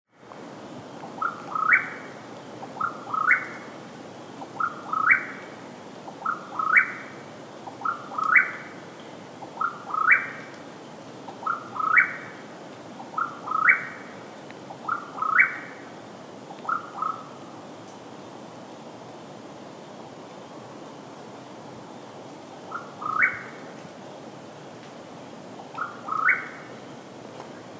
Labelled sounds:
Mexican Whip-poor-will (Antrostomus arizonae)
- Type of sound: song
- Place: Cerro San Felipe, Oaxaca, Mexico
- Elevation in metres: 2900
- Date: 2019-03-14 20:30